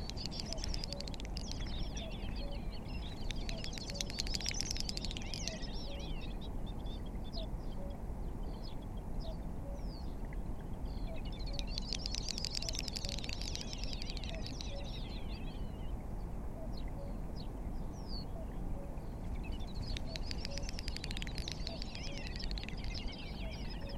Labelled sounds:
Great Snipe (Gallinago media)